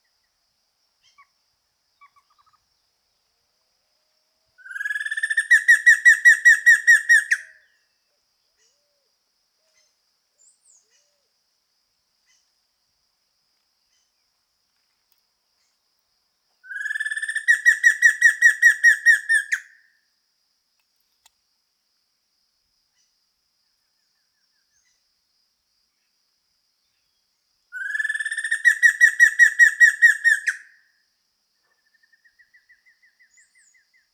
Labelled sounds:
Giant Antshrike (Batara cinerea)
- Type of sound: song